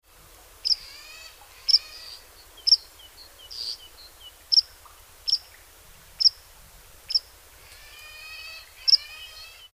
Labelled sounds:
Great Grey Shrike (Lanius excubitor)
- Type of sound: call
- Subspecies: excubitor
- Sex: male
- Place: Gmina Mogielnica, Grójec County, Masovian Voivodeship, Poland
- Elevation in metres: 120
- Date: 2014-02-23 11:00
- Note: Two types of call in 0:04 aggression to second bird Probably male by behaviour